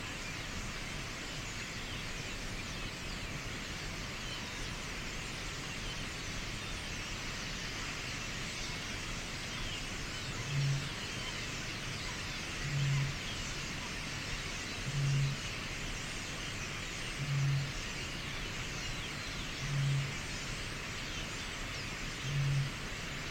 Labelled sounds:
Common Starling (Sturnus vulgaris)
- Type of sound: call, flight call, wing beats
- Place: Gmina Lubasz (near Krucz), Czarnków-Trzcianka County, Greater Poland Voivodeship, Poland
- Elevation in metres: 60
- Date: 2022-04-03 18:25